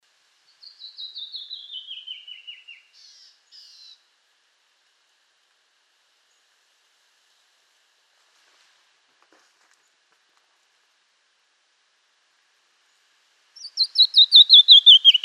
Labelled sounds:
Canyon Wren (Catherpes mexicanus)
- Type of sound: song
- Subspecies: meliphonus
- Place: Rancho Santa Barbara, Sonora, Mexico
- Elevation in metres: 1000
- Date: 2018-05-12 10:06
- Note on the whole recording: singing from various large boulders; coming and going around those boulders, with gain control issues resulting; interval altered at 0:58; Arroyo Santa Barbara; individual no 2 recorded on this date, of two